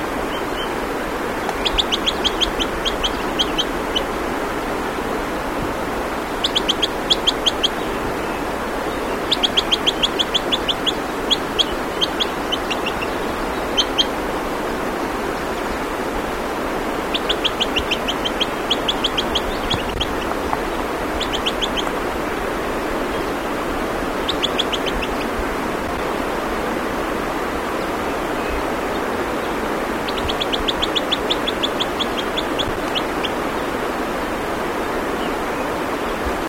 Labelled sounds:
White-throated Tyrannulet (Mecocerculus leucophrys)
- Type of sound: call